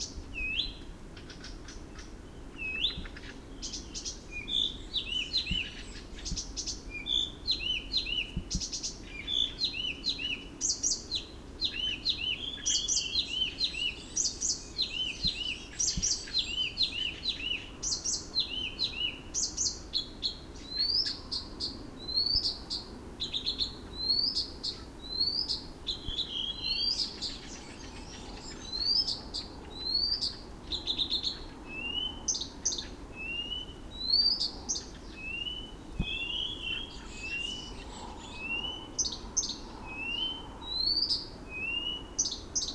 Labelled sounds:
Blyth's Reed Warbler (Acrocephalus dumetorum)
- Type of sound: song
- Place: Nordlimyra, Lørenskog, Akershus, Norway
- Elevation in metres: 160
- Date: 2017-06-21 02:21